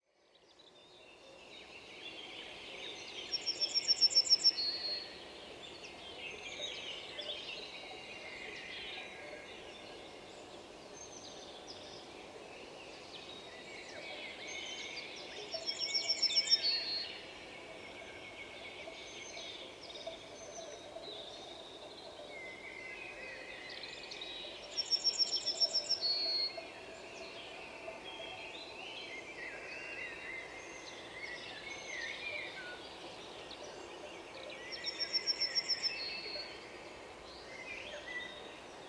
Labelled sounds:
Yellowhammer (Emberiza citrinella)
- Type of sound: song
- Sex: male
- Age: adult
- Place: Arrondissement de Gap (near Espinasses), Hautes-Alpes, Provence-Alpes-Côte d'Azur, France
- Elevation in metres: 1400
- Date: 2023-06-06 07:00